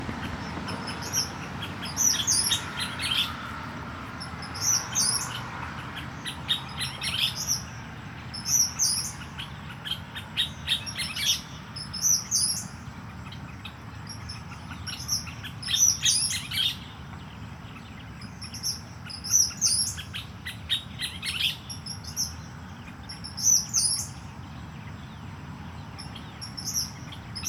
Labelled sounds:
Scissor-tailed Flycatcher (Tyrannus forficatus)
- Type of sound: Dawn song., call
- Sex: male
- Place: 10 (near Bossier City), Bossier Parish, Louisiana, United States
- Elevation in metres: 50
- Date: 2015-06-01 05:29
- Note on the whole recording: Fol XC323758 Same bird and E Kingbird perched giving dawn song. Northern Cardinal, American Robin (probably also vocalizing earlier), and Red--winged Blackbird now joining in dawn chorus